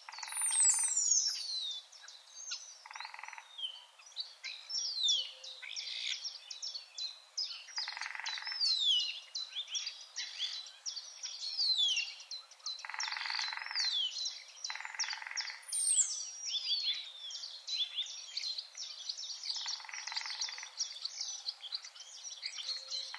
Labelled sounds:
Lesser Spotted Woodpecker (Dryobates minor)
- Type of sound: drumming